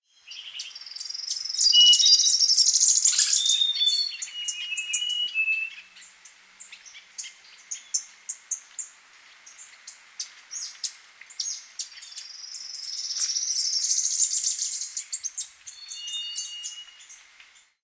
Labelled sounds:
Three-striped Warbler (Basileuterus tristriatus)
- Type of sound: song
- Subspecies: tristriatus
- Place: Abra Patricia road, San Martín, Peru
- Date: 2007-12-30 11:15
- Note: ID certainty 100%. (Archiv. tape 523 side A track 204 seq. A)